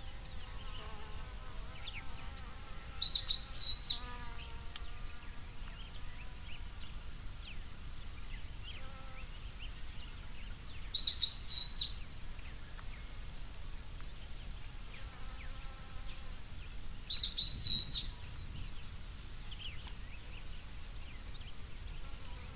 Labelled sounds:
Stripe-backed Antbird (Myrmorchilus strigilatus)
- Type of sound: song